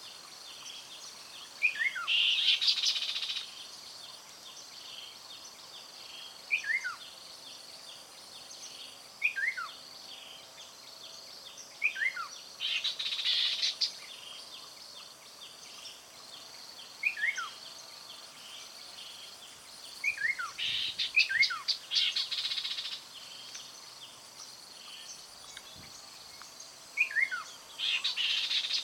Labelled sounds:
Chestnut-capped Babbler (Timalia pileata)